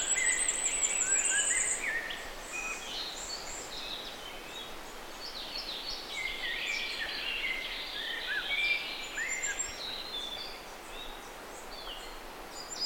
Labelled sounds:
Common Firecrest (Regulus ignicapilla)
- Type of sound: song